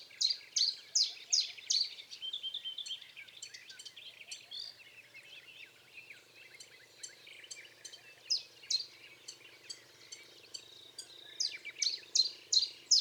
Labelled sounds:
Common Chiffchaff (Phylloscopus collybita)
- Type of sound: song